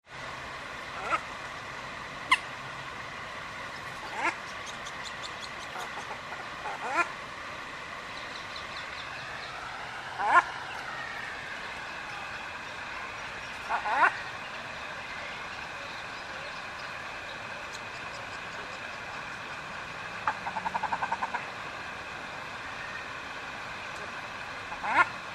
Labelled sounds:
Common Shelduck (Tadorna tadorna)
- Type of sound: call
- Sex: female, male
- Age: juvenile
- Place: Zoo (near Heidelberg), Karlsruhe, Baden-Württemberg, Germany
- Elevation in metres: 110
- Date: 2019-07-07 17:15